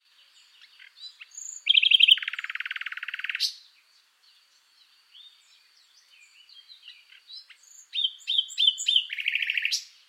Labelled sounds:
Common Nightingale (Luscinia megarhynchos)
- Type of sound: song
- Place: Tregnago (near Barbarani), Verona, Veneto, Italy
- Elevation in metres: 380
- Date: 2014-04-26 09:00